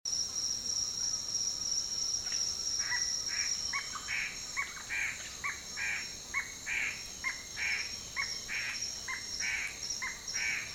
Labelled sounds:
Grey Antbird (Cercomacra cinerascens)
- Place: PNN Chiribiquete, cunaré- Amú, Colombia
- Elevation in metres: 350
- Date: 2001-01-02